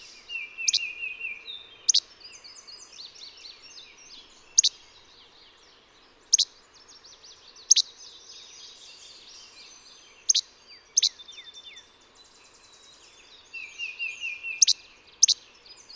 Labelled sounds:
Least Flycatcher (Empidonax minimus)
- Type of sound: song